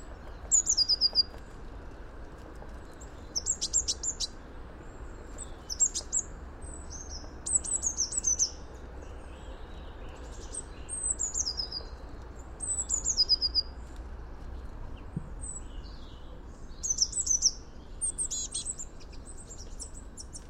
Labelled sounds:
Eurasian Blue Tit (Cyanistes caeruleus)